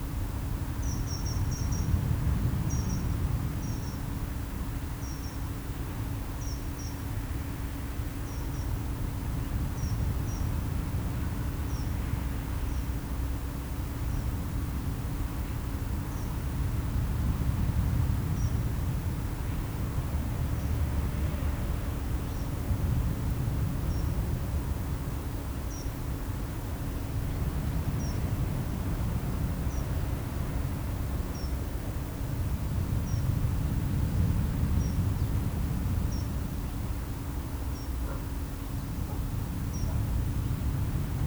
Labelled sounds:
Dunnock (Prunella modularis)
- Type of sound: call
- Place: Genova Voltri, Rio San Giuliano, Italy
- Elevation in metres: 0
- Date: 2023-12-25 08:03